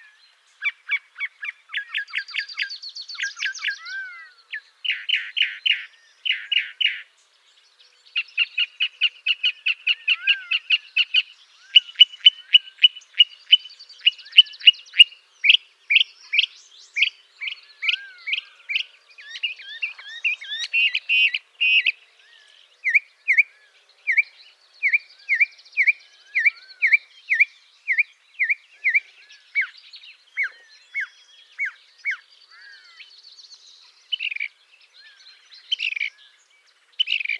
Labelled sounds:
Northern Mockingbird (Mimus polyglottos)
- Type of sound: song